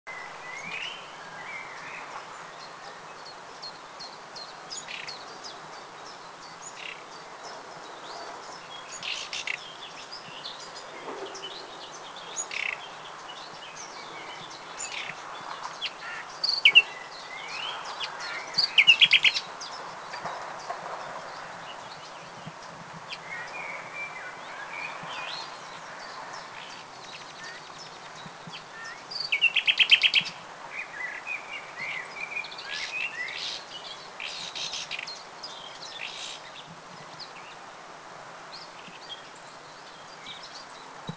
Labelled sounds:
Common Nightingale (Luscinia megarhynchos)
- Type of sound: call
- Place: Viersel, Antwerp, Flanders, Belgium
- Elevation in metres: 10
- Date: 2010-05-15 08:00